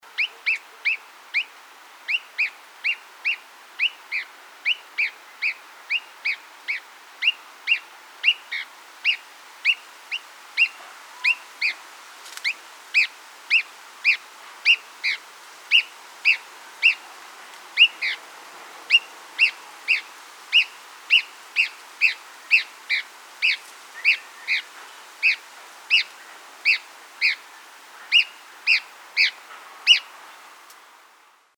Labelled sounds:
Rufous-backed Antvireo (Dysithamnus xanthopterus)
- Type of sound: call
- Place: Serra dos Orgaos National Park. Teresopolis, Brazil
- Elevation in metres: 1000
- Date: 2002-09-11 12:27
- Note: Montane forest with much bamboo. Single male moving through midstorey. These are Calls B and C on our DVD-ROM Birds of Brazil